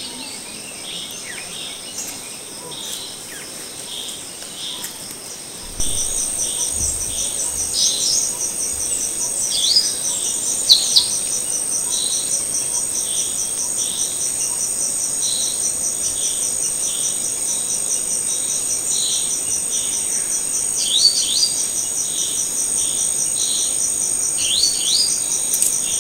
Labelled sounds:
African Shrike-flycatcher (Megabyas flammulatus)
- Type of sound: song